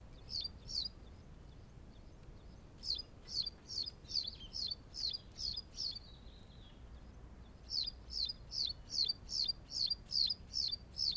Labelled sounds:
Graceful Prinia (Prinia gracilis)
- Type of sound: song
- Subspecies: hufufae
- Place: Al Hufuf and Al Mubarraz, Al-Ahsa, Eastern Province, Saudi Arabia
- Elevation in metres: 130
- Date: 2021-08-27 07:30